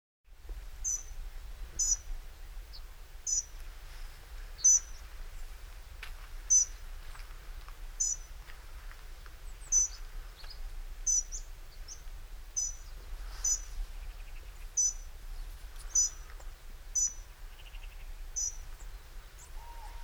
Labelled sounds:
Dunnock (Prunella modularis)
- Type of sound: call, flight call
- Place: Gmina Dzierzgowo, mławski, mazowieckie, Poland
- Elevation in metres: 140
- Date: 2018-10-08 10:00